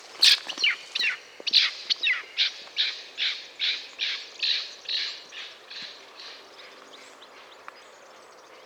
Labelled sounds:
Red-legged Partridge (Alectoris rufa)
- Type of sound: flight call
- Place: Leucate, Aude, Languedoc-Roussillon, France
- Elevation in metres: 40
- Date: 2021-05-10 07:00